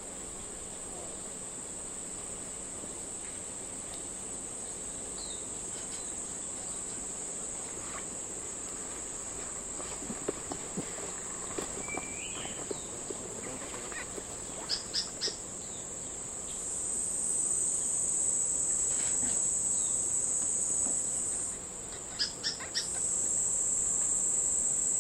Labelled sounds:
White-eared Monarch (Carterornis leucotis)
- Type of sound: call